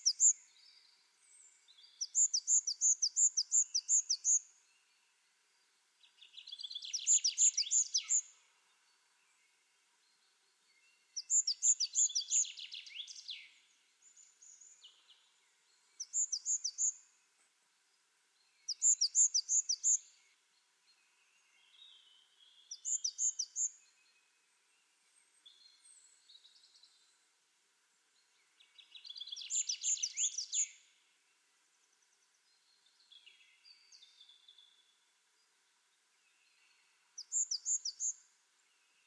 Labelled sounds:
Eurasian Blue Tit (Cyanistes caeruleus)